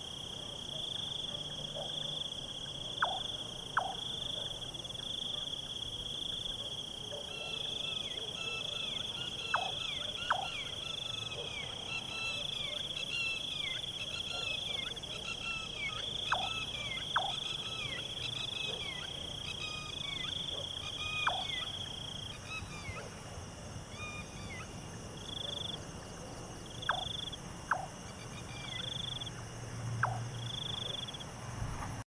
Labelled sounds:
Large-tailed Nightjar (Caprimulgus macrurus)
- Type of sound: call